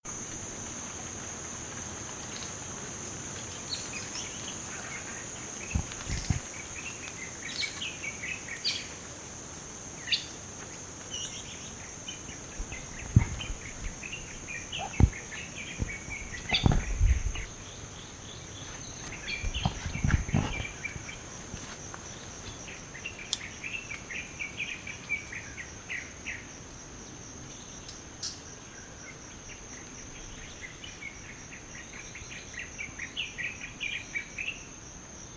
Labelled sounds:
Rufous-bellied Helmetshrike (Prionops rufiventris)
- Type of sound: call
- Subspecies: mentalis
- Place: Semuliki Forest NP, Uganda
- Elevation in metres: 700
- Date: 2023-07-04 09:30